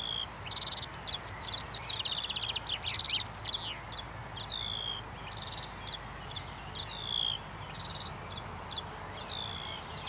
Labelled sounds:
Eurasian Skylark (Alauda arvensis)
- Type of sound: song